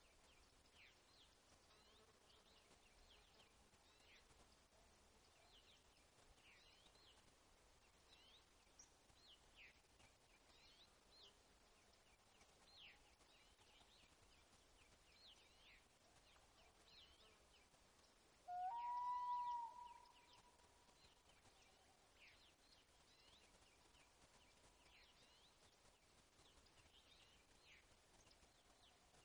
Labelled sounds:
Common Loon (Gavia immer)
- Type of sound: call